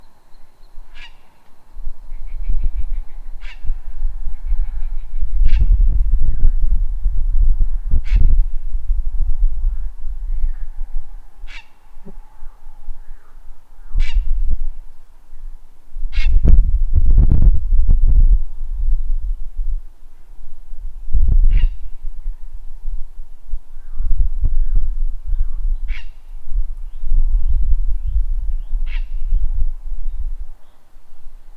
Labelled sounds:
Purple Heron (Ardea purpurea)
- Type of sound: flight call
- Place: Tiebelmündung, Steindorf am Ossiacher See, Feldkirchen, Kärnten, Austria
- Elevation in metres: 500
- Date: 2020-05-29 21:20